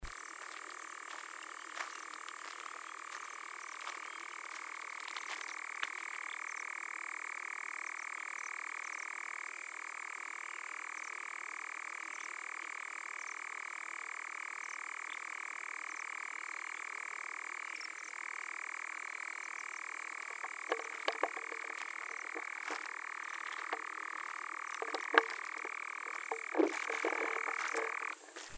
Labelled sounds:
Long-tailed Nightjar (Caprimulgus climacurus)
- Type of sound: song
- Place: Lemouroudugou lake, Cascades, Burkina Faso
- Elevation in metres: 280
- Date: 2011-03-11 20:30
- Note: In the same place and day the species was mist netted